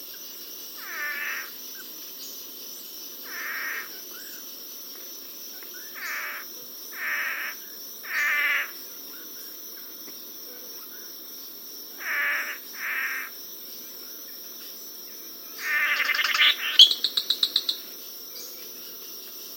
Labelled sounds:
Blue Manakin (Chiroxiphia caudata)
- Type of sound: song
- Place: RPPN Serra Bonita, Camacan, Bahia., Brazil
- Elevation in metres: 850
- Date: 2017-03-24 09:00